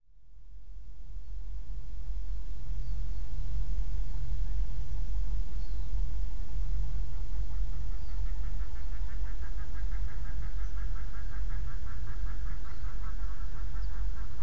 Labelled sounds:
Red-throated Loon (Gavia stellata)
- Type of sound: call, dawn song, flight call
- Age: adult
- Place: Hällögern; Västerbotten, Sweden
- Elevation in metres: 0
- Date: 2022-08-23 04:30
- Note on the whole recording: Flight call on breeding grounds